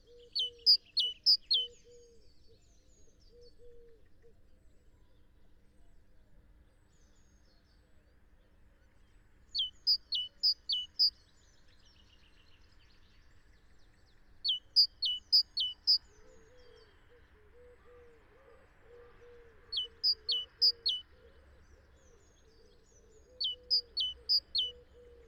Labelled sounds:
Great Tit (Parus major)
- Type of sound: song